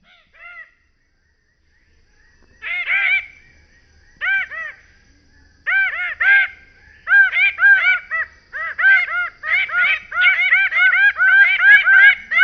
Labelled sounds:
Red Bird-of-paradise (Paradisaea rubra)
- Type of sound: song
- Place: Kota Waisai, Kabupaten Raja Ampat, Papua Barat, Indonesia
- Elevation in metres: 30
- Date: 2017-09-05 07:00